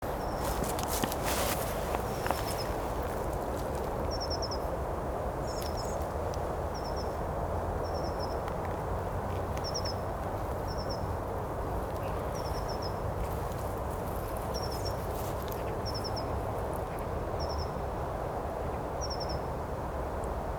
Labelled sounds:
Dunnock (Prunella modularis)
- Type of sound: flight call
- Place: Cheboksary, gorod Cheboksary, Республика Чувашская - Чувашия, Russian Federation
- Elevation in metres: 190
- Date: 2013-10-07 08:30